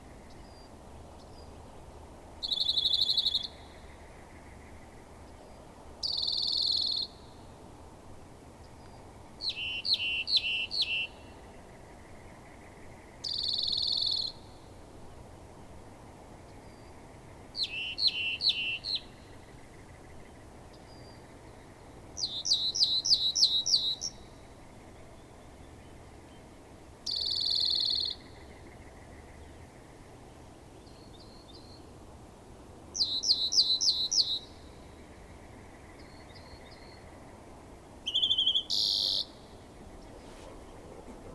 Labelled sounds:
Rock Wren (Salpinctes obsoletus)
- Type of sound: song
- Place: Pontatoc Canyon, Pima County, Arizona, United States
- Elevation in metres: 1100
- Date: 2020-02-19 09:00